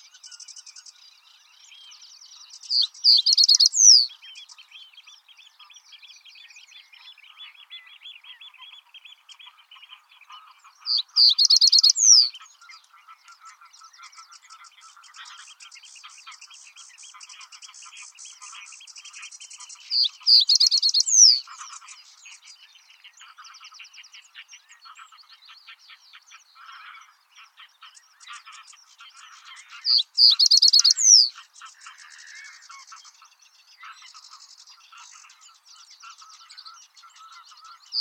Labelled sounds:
Common Reed Bunting (Emberiza schoeniclus)
- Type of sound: song